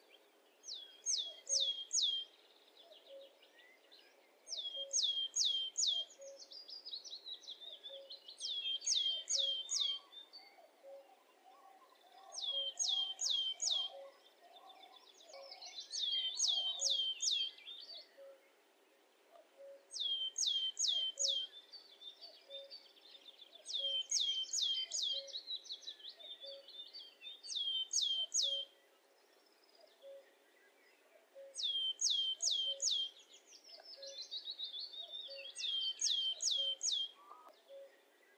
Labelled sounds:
Willow Tit (Poecile montanus)
- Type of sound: song
- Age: adult
- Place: Oder-Spree (near Spreenhagen), Brandenburg, Germany
- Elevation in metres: 40
- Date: 2023-05-28 04:33